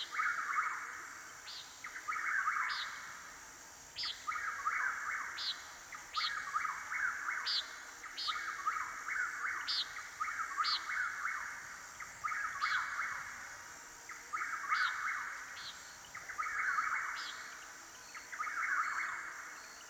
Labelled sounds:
Chuck-will's-widow (Antrostomus carolinensis)
- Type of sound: song